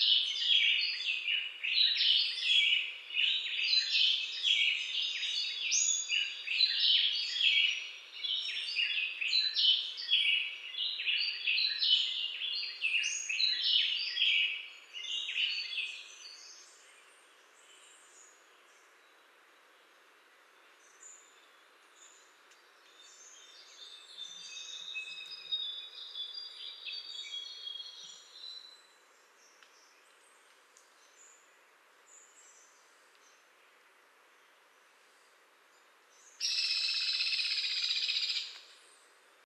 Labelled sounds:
Hairy Woodpecker (Leuconotopicus villosus)
- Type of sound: call